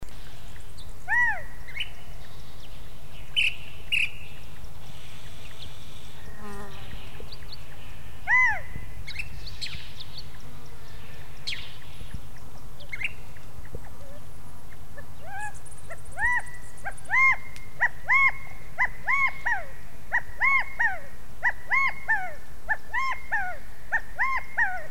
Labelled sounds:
California Quail (Callipepla californica)
- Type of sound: call, song
- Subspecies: achrustera
- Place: Punta Arena, Baja Sur, Mexico
- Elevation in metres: 10
- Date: 2007-03-21 08:10